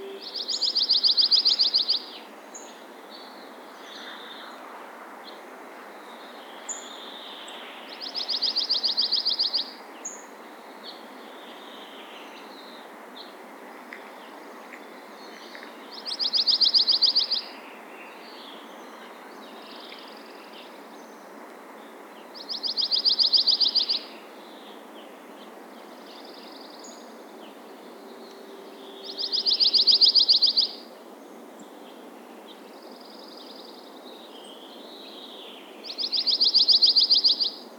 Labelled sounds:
Dark-eyed Junco (Junco hyemalis)
- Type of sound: song